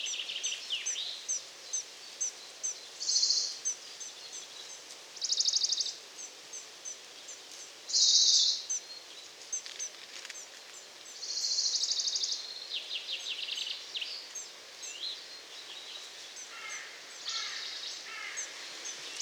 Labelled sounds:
Common Chaffinch (Fringilla coelebs)
- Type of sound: birds chasing each other, call, nuptial calls
- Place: Forêt Domaniale des Trois Pignons (near Arbonne-la-Forêt), Seine-et-Marne, Île-de-France, France
- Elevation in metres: 70
- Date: 2020-05-12 06:00